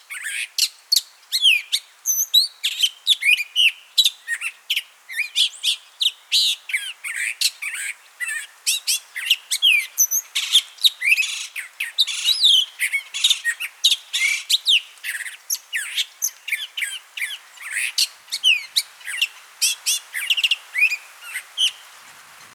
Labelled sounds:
Long-billed Thrasher (Toxostoma longirostre)
- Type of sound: song